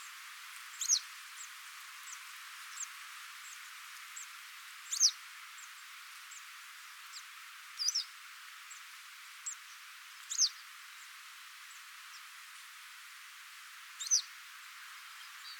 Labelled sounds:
Western Yellow Wagtail (Motacilla flava)
- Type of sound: call
- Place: Fleury, Aude, Languedoc-Roussillon, France
- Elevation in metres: 0
- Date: 2015-05-24 10:00